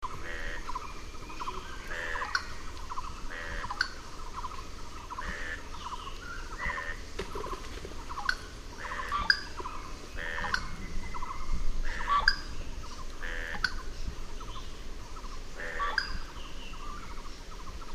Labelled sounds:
Collared Treepie (Dendrocitta frontalis)
- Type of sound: song?
- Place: Digboi Oilfields, Assam, India
- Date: 2006-03-27